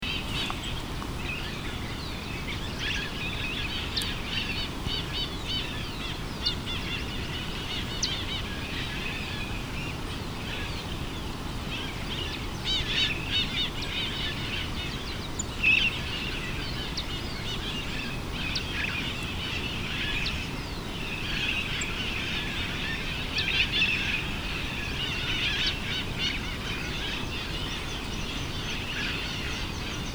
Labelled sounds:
Cordilleran Parakeet (Psittacara frontatus)
- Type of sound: flight call
- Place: La Granja minecamp, Chotas, Cajamarca, Peru
- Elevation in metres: 2200
- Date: 2008-08-04 7:30
- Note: a group flying over the pastures